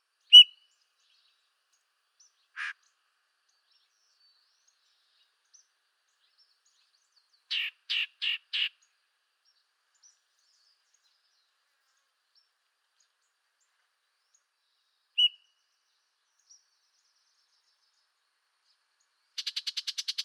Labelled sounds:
Yellow-breasted Chat (Icteria virens)
- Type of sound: song